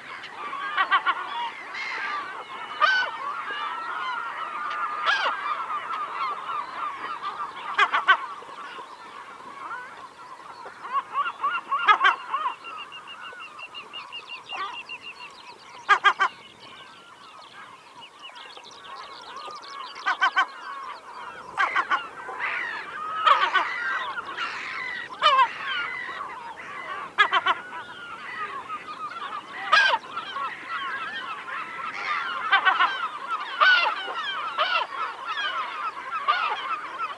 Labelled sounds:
Vega Gull (Larus vegae)
- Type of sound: call